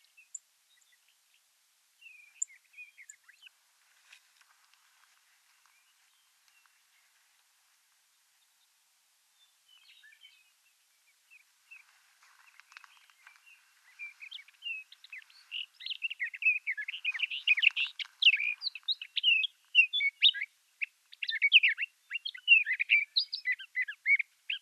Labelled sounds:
Sage Thrasher (Oreoscoptes montanus)
- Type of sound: song